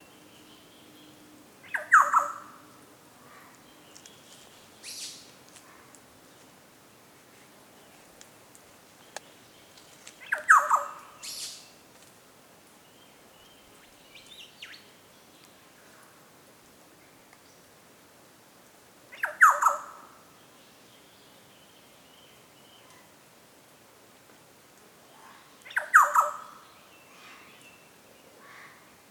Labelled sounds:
Green Oriole (Oriolus flavocinctus)
- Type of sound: song
- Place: Fogg Dam, Litchfield Municipality, Northern Territory, Australia
- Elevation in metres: 10
- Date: 2009-09-13 13:00